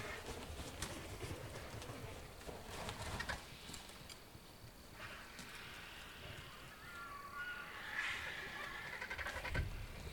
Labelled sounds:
Griffon Vulture (Gyps fulvus)
- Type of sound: call